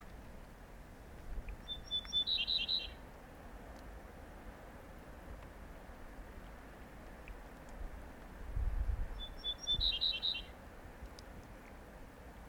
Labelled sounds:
Grey-necked Bunting (Emberiza buchanani)
- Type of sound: song
- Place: Sağdıç (near Doğubayazıt), Doğubayazıt, Ağrı, Turkey
- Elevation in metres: 1600
- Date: 2022-05-05 08:30